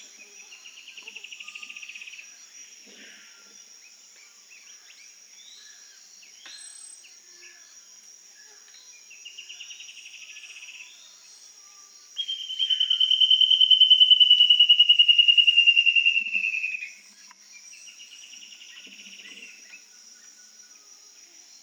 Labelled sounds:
White-browed Antbird (Myrmoborus leucophrys)
- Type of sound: song